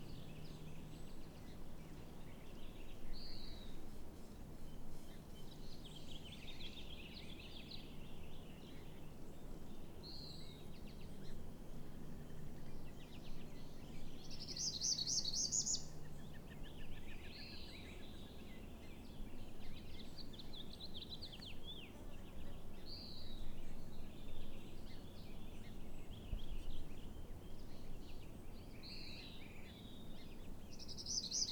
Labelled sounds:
Northern Parula (Setophaga americana)
- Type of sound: song